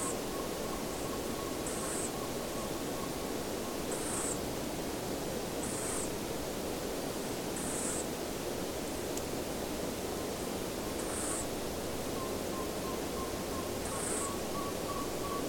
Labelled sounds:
Northern Saw-whet Owl (Aegolius acadicus)